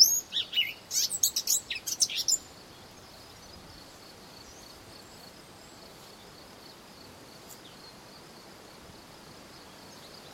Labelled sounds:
Eurasian Blackcap (Sylvia atricapilla)
- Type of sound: song